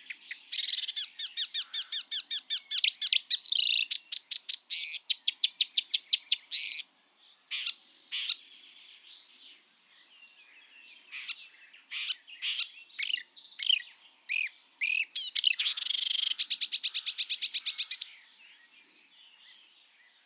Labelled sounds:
Marsh Warbler (Acrocephalus palustris)
- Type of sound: song